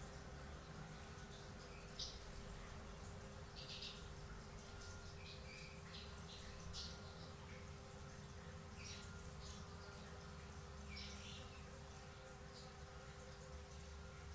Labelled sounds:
Eurasian Crag Martin (Ptyonoprogne rupestris)